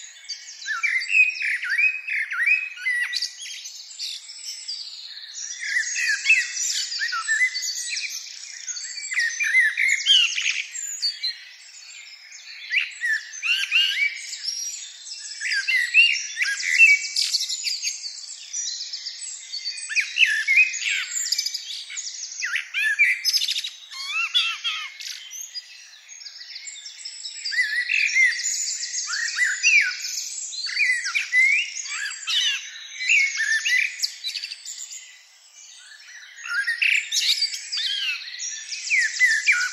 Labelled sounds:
Common Blackbird (Turdus merula)
- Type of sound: song